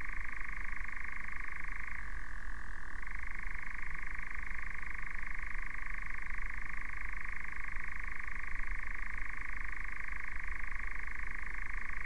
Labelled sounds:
European Nightjar (Caprimulgus europaeus)